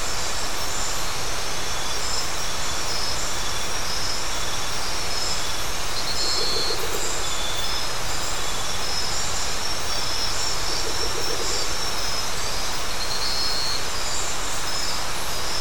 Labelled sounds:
Band-bellied Owl (Pulsatrix melanota)
- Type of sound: song